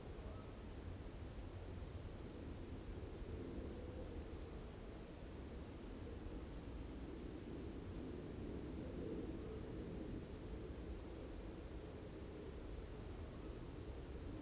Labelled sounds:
Tawny Owl (Strix aluco)